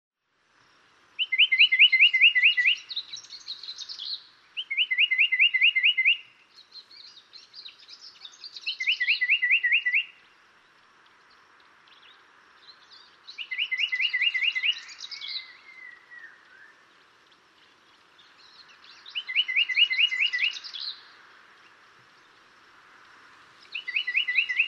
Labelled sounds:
Olive Bushshrike (Chlorophoneus olivaceus)
- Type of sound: song
- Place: Kurisa Moya, Tzaneen, Limpopo, South Africa
- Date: 2013-02-05 17:00